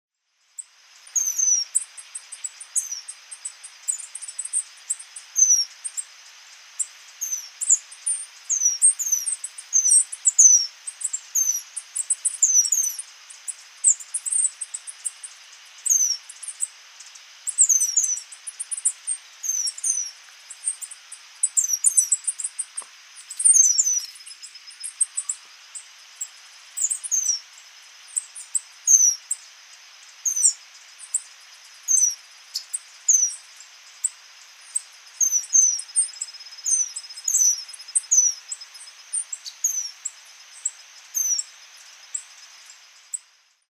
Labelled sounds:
Scrub Tanager (Stilpnia vitriolina)
- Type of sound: call, song
- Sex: female, male
- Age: adult
- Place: El Eden del Combeima, Ibagué, Tolima, Colombia
- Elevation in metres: 1600
- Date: 2022-11-05 09:01
- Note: Se usaron varios filtros para reducir el ruido ambiental. En grabación dos individuos adultos, probablemente macho y hembra emitiendo llamados de bulling, ante la presencia del grabador teniendo en frente dos pichones caídos en el suelo, emplumados faltando pocos días para salir del nido